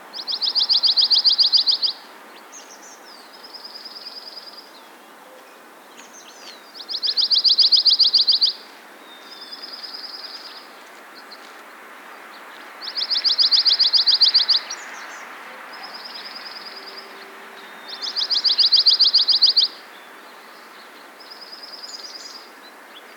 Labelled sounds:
Dark-eyed Junco (Junco hyemalis)
- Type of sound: song